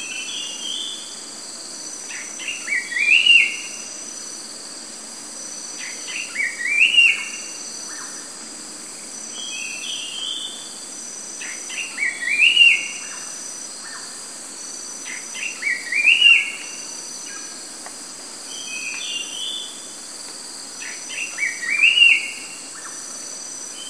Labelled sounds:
White-chested Babbler (Pellorneum rostratum)
- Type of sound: song